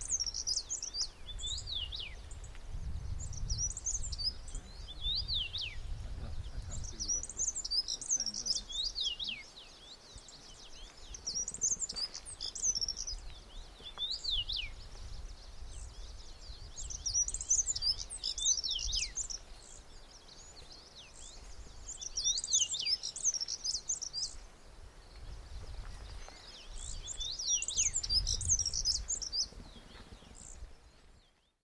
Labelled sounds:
Black-throated Accentor (Prunella atrogularis)
- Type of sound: song